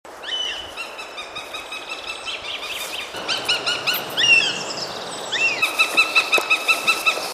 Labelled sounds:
Northern Goshawk (Accipiter gentilis)
- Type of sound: call
- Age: juvenile
- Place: Stołążek, Gmina Resko, West Pomerania, Poland
- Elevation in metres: 50
- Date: 2014-07-02 12:00